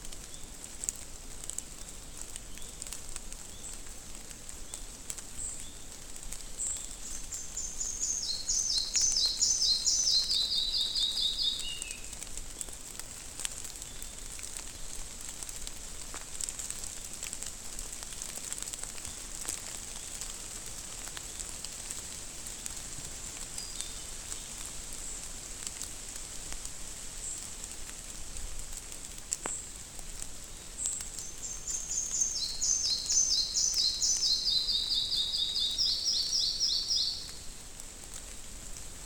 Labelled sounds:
Red-breasted Flycatcher (Ficedula parva)